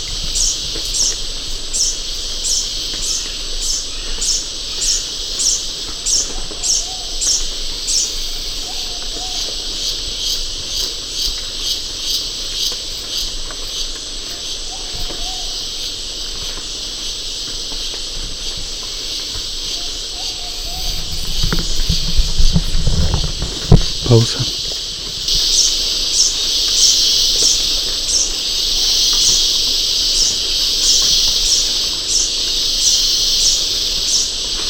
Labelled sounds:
Long-billed Hermit (Phaethornis longirostris)
- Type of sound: song